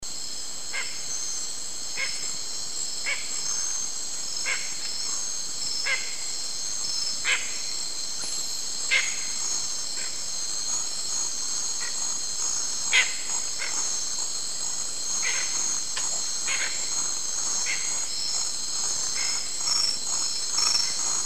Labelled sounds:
Crested Caracara (Caracara plancus)
- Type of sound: call
- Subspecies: plancus
- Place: Engenho Cachoeira Linda, Barreiros, Pernambuco, Brazil
- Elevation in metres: 0
- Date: 2006-01-28 17:30